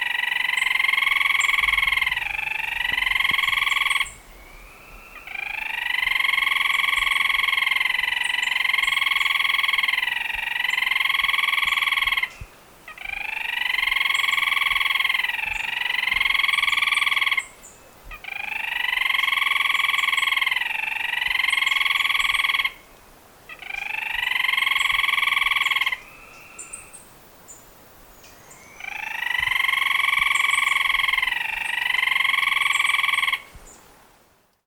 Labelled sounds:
Pale-bellied Tapaculo (Scytalopus griseicollis)